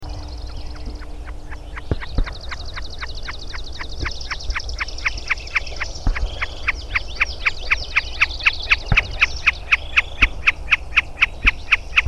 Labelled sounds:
Wilson's Snipe (Gallinago delicata)
- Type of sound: call
- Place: Wood Buffalo (near Fort McMurray), Division No. 16, Alberta, Canada
- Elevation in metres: 260
- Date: 2013-06-24 04:00
- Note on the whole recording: Very long display